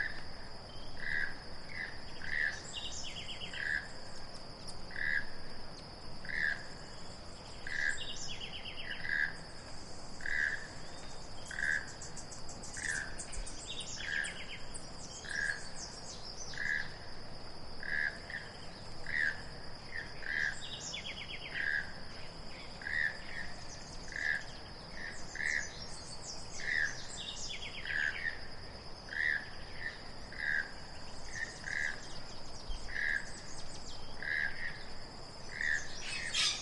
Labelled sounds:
Choco Toucan (Ramphastos brevis)
- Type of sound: song